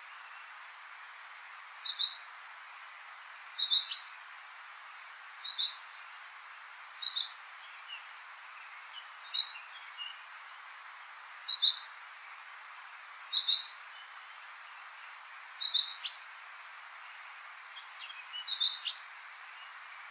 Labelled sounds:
Common Chaffinch (Fringilla coelebs)
- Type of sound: call